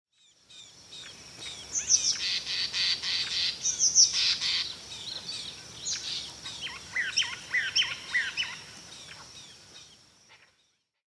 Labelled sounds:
Southern Black Tit (Melaniparus niger)
- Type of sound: call
- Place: Manyeleti Game Reserve, South Africa
- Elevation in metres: 360
- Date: 2023-08-30 07:30